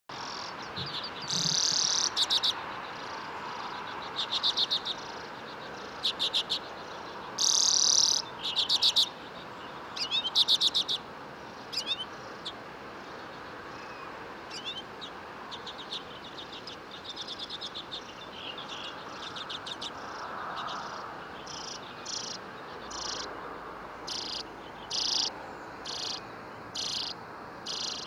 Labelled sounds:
Common Redpoll (Acanthis flammea)
- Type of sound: call, song
- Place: Tungnarettir, Iceland
- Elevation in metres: 80
- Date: 2015-05-26 09:30
- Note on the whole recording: High pass 500hz. Birch and conifer plantation